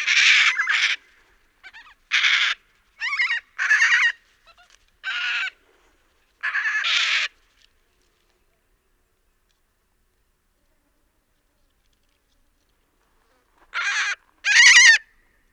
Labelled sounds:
Major Mitchell's Cockatoo (Lophochroa leadbeateri)
- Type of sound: call